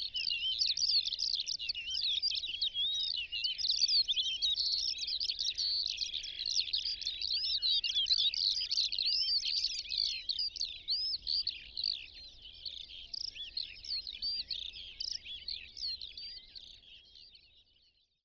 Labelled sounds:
Eurasian Skylark (Alauda arvensis)
- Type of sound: song